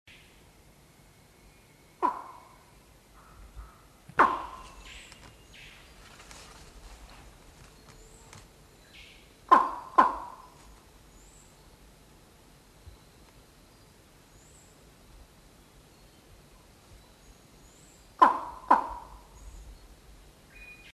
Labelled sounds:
Papuan Eagle (Harpyopsis novaeguineae)
- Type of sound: call
- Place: Arfak Mountains, Vogelkop, Papua, Indonesia
- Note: bird calling from canopy on steep slope